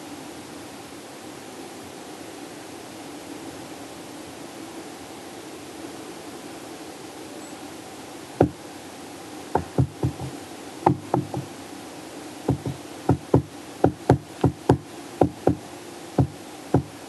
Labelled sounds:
Black Woodpecker (Dryocopus martius)
- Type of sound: drumming